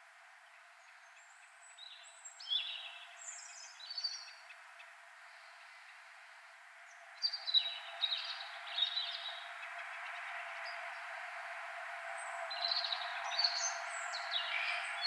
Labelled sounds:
European Robin (Erithacus rubecula)
- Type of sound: song